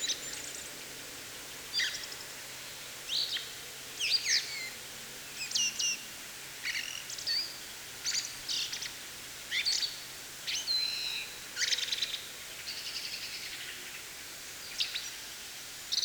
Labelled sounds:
Song Thrush (Turdus philomelos)
- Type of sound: song